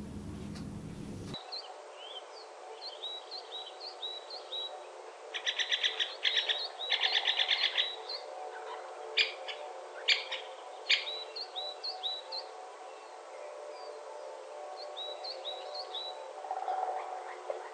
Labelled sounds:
Great Spotted Woodpecker (Dendrocopos major)